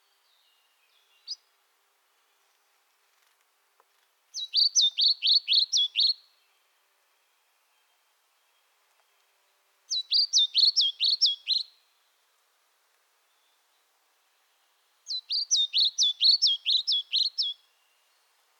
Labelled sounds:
European Pied Flycatcher (Ficedula hypoleuca)
- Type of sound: song
- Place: Frösåker, Västerås, Sweden
- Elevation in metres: 30
- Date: 2016-05-21 15:22
- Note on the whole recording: Song mixed with subsong-like parts. Wind noise filtered